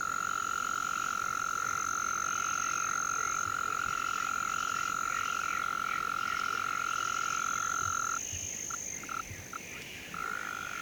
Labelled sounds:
European mole cricket (Gryllotalpa gryllotalpa)
- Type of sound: calling song